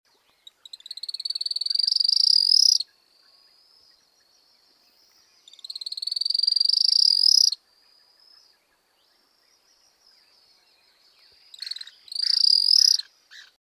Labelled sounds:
Slender-billed Inezia (Inezia tenuirostris)
- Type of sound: song
- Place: Puente Torres, Lara, Venezuela
- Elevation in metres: 460
- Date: 2009-02-18